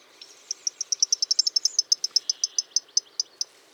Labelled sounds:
Pallas's Grasshopper Warbler (Helopsaltes certhiola)
- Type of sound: call
- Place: Kabansky District, Buryatia, Russian Federation
- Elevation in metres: 440
- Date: 2019-06-26 05:00